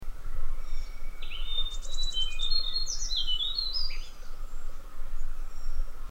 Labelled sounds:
Lesser Shortwing (Brachypteryx leucophris)
- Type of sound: song
- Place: Eaglenest Wildlife Sanctuary, Arunachal Pradesh, India
- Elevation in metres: 2150
- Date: 2011-04-16 16:30